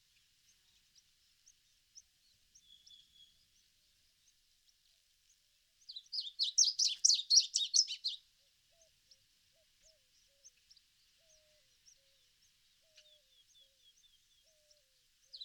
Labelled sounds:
Varied Bunting (Passerina versicolor)
- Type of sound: song